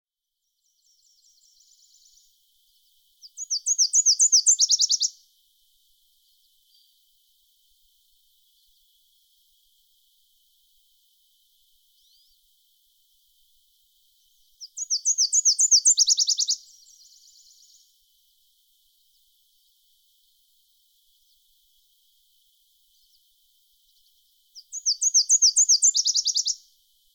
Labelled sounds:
Nashville Warbler (Leiothlypis ruficapilla)
- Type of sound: song
- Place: Rivière Éternité, Saguenay, Quebec, Canada
- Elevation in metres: 15
- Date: 2007-05-23 09:26